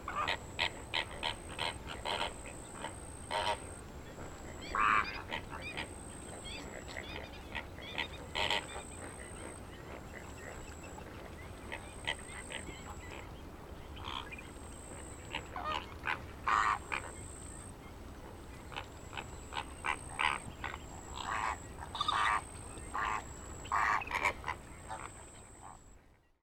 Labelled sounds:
Greater Flamingo (Phoenicopterus roseus)
- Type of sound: call